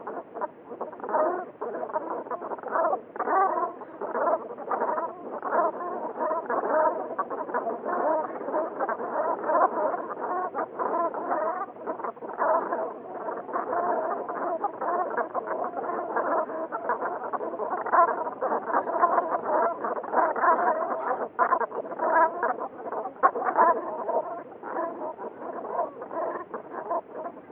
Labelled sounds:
Brant Goose (Branta bernicla)